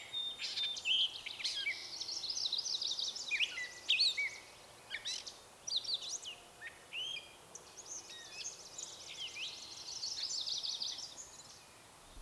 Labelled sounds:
Grey Catbird (Dumetella carolinensis)
- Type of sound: song